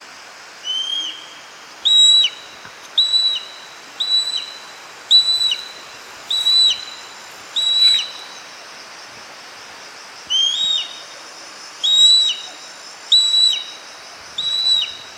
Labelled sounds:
Blyth's Hawk-Eagle (Nisaetus alboniger)
- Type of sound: call
- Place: Tapan Road, West Sumatra, Sumatra, Indonesia
- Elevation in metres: 1100
- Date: 2009-08-31
- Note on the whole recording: This is the voice of a juvenile Hawk-eagle (Spizaetus sp.), which we could not identify in the field. Ist there anybody who thinks, it possible to do so by voice?